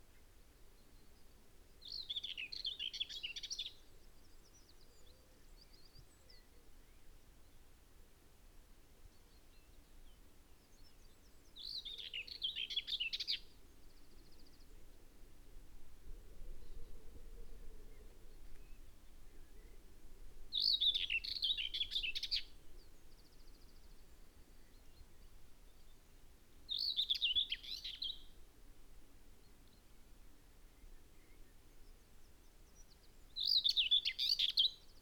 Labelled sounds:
Common Whitethroat (Curruca communis)
- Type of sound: song